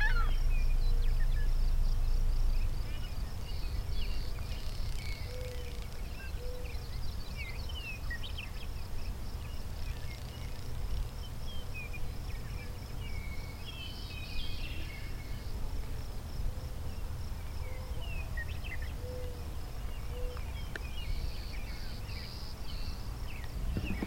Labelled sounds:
Clay-colored Sparrow (Spizella pallida)
- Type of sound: song